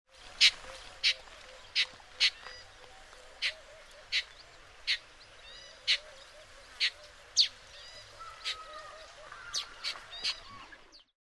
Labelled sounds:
Black-headed Weaver (Ploceus melanocephalus)
- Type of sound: call
- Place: Masindi farmland, Uganda
- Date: 2022-06-18 17:00
- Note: Call of a male